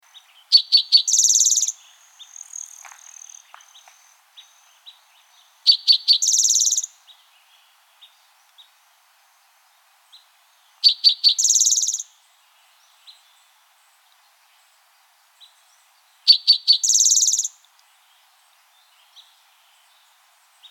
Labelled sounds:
Spotted Towhee (Pipilo maculatus)
- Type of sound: song
- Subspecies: montanus
- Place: Gregory Canyon, Boulder Co., Colorado, United States
- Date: 2007-07-20 07:20